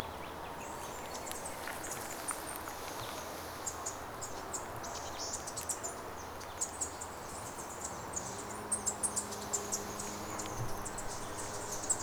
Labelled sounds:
Striated Thornbill (Acanthiza lineata)
- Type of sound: call
- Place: Healesville, Maroondah Reservior, Australia
- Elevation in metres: 140
- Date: 2024-01-27 12:30